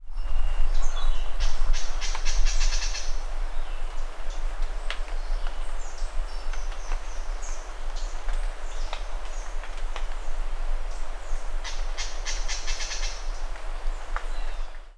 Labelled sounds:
Lineated Foliage-gleaner (Syndactyla subalaris)
- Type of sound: call
- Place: Napo: 'Cabañas San Isidro', 1-2 km SW Cosanga, Ecuador
- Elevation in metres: 2100
- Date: 2024-03-10 11:03